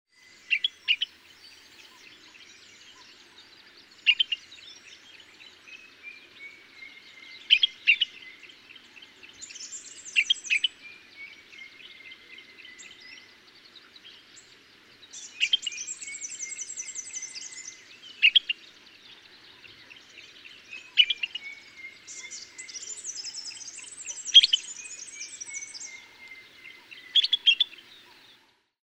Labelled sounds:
Cape Bulbul (Pycnonotus capensis)
- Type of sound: call
- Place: Paarl Mountain area, Paarl, Western Cape, South Africa
- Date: 2017-09-17 08:00